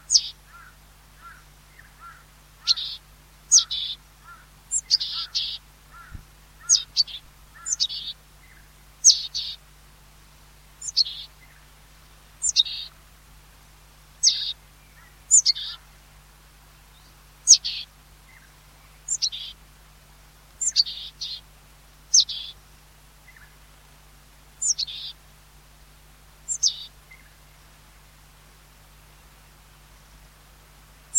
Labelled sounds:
Sichuan Tit (Poecile weigoldicus)
- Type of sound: call